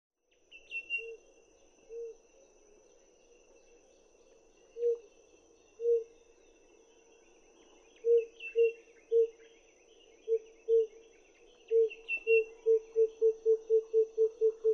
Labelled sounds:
Tambourine Dove (Turtur tympanistria)
- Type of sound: song
- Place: Ebekawopa (Abrafo)--"stingless bee center" forest patch, Ghana
- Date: 2022-03-23 06:00